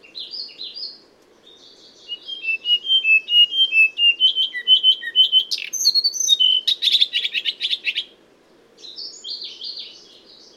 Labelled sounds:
Chinese Blue Flycatcher (Cyornis glaucicomans)
- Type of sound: song